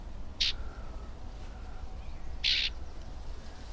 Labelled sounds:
Common Whitethroat (Curruca communis)
- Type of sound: call
- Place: bernissart, Belgium
- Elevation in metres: 20
- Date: 2020-08-24 06:00
- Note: Sound trap ZOOM H5 + EM172, not edited recording. Bird arrived during the night